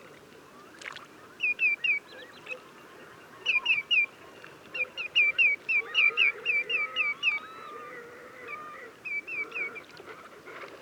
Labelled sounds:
Common Greenshank (Tringa nebularia)
- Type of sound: call
- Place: Zvejsola, Nagļu pagasts, Latvia
- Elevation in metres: 90
- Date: 2008-04-28 22:00